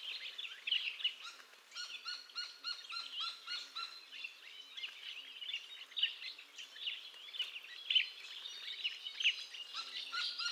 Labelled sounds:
Grey Silky-flycatcher (Ptiliogonys cinereus)
- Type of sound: call